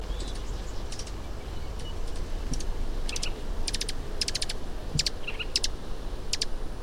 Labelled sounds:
White-eared Hummingbird (Basilinna leucotis)
- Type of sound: call
- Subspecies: leucotis
- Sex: female
- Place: Aquila, Veracruz, Mexico
- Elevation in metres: 2100
- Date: 2015-08-02 08:00